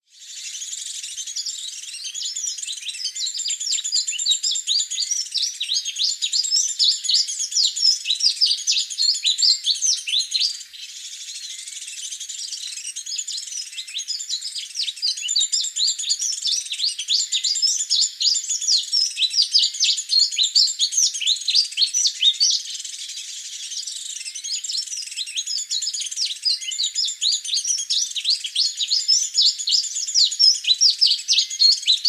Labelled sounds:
Spectacled Whitestart (Myioborus melanocephalus)
- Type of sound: duet
- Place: Carpish Tunnel, Huánuco, Peru
- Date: 2008-07-31 06:30
- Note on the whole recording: ID certainty 100%. (Archiv. tape 534 side A track 50 seq. A)